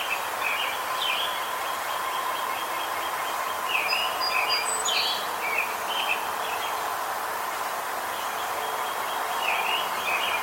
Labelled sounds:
Song Sparrow (Melospiza melodia)
- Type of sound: song